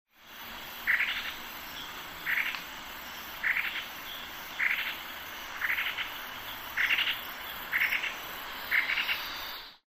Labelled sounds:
Icterine Greenbul (Phyllastrephus icterinus)
- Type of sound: call
- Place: Atewa Range, Sagyimase, Ghana
- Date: 2022-03-11 18:00